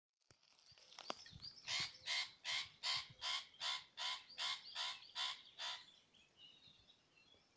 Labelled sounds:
Spotted Nutcracker (Nucifraga caryocatactes)
- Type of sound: call
- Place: Kraljevo (near Miliće), Raški okrug, Serbia
- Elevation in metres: 1200
- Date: 2018-04-24 11:00